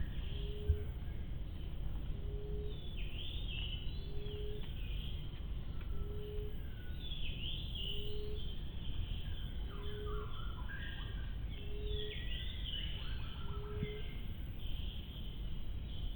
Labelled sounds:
Common Emerald Dove (Chalcophaps indica)
- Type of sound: call
- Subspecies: indica
- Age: adult
- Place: Pulau Ubin, Singapore
- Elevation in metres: 0
- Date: 2022-06-16 08:00